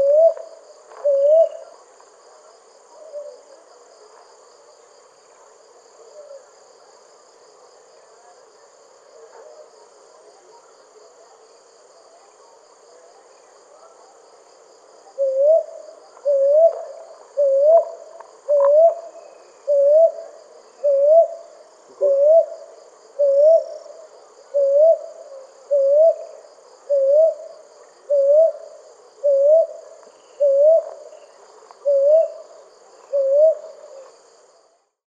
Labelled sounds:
Brown Hawk-Owl (Ninox scutulata)
- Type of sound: song